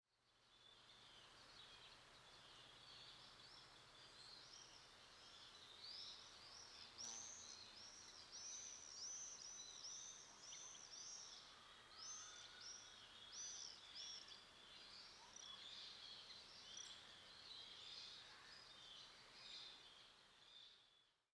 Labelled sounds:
Common Swift (Apus apus)
- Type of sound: call, flight call
- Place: Robertsfors Ö, Robertsfors Municipality, Västerbottens län, Sweden
- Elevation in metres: 0
- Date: 2022-07-14 21:00